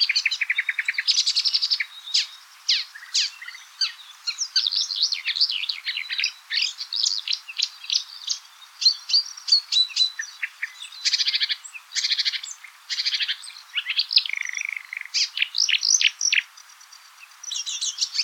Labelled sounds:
Marsh Warbler (Acrocephalus palustris)
- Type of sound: song